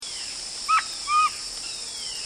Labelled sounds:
Large-headed Flatbill (Ramphotrigon megacephalum)
- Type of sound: call
- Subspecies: bolivianum
- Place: Sajta, Cochabamba, Bolivia
- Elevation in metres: 250
- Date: 1994-11-30 10:00
- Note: Ten meters inside an area of tall bamboo, inside the forest